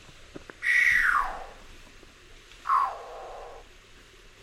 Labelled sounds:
Moheli Scops Owl (Otus moheliensis)
- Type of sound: call
- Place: Ouallah 1, Nioumachoua, Mohéli, Comoros
- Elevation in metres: 40
- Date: 2017-10-12 17:30